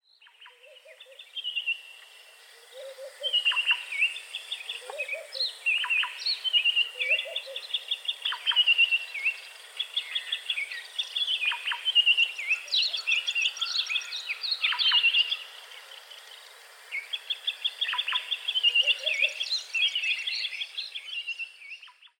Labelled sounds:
White-browed Scrub Robin (Cercotrichas leucophrys)
- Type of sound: song
- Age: adult
- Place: City of Matlosana, Southern DC, North West, South Africa
- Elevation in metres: 1400
- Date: 2020-11-03 07:00
- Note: Calling from well-developed thornveld